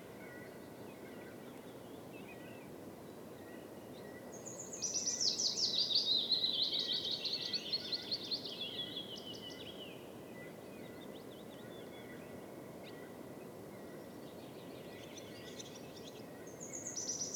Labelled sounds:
Willow Warbler (Phylloscopus trochilus)
- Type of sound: song